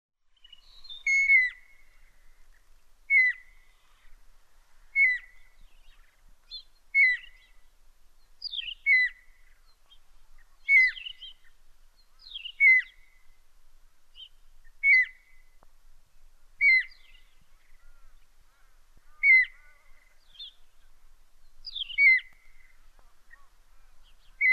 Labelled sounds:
Red-backed Kingfisher (Todiramphus pyrrhopygius)
- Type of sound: call
- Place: Greg Duggan Nature Reserve, Peterborough, South Australia, Australia
- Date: 2023-10-28 07:00